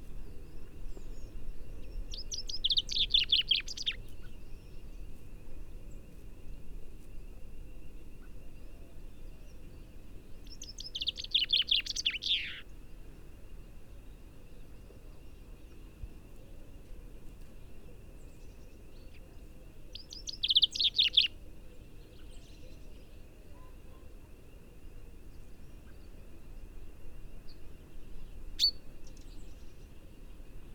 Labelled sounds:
Common Chaffinch (Fringilla coelebs)
- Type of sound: song